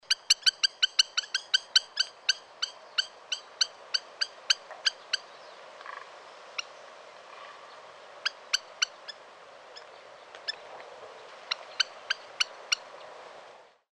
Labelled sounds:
Spur-winged Lapwing (Vanellus spinosus)
- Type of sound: call
- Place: Pirang, Kombo East, West Coast Region, Gambia
- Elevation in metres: 0
- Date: 2018-06-17 14:30